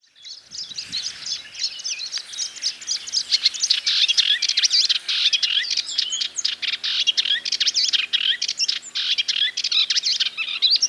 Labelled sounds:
Melodious Warbler (Hippolais polyglotta)
- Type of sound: song
- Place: Westplaat, Oostvoorne, Zuid-Holland, Netherlands
- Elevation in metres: 0
- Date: 2019-05-23 09:23
- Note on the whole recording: Annoying airplane PH-SEL circling above the spot, so I had to filter out some noise